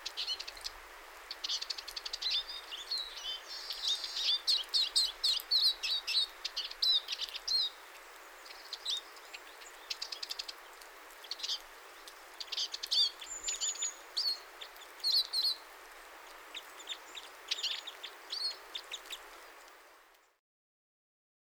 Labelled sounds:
Eurasian Siskin (Spinus spinus)
- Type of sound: call